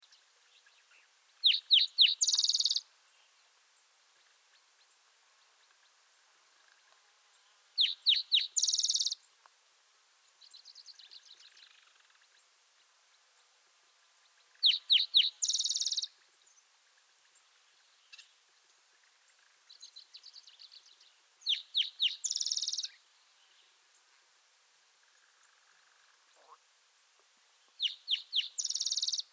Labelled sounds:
Spotted Towhee (Pipilo maculatus)
- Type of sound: song
- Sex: male
- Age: adult
- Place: Round Valley, Chiricahua Mountains, Cochise Co., Arizona, United States
- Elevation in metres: 1300
- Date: 2020-04-15 07:33
- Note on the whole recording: exposed perch 6 m up on top of a dead, broken off trunk in a hackberry trunk; ordinarily this would be a wintering bird, of which there were a number this year